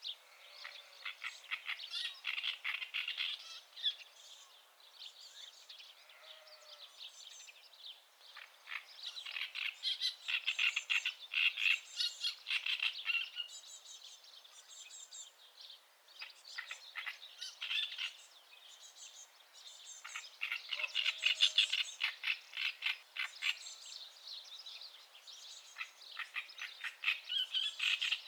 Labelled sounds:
Great Reed Warbler (Acrocephalus arundinaceus)
- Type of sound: song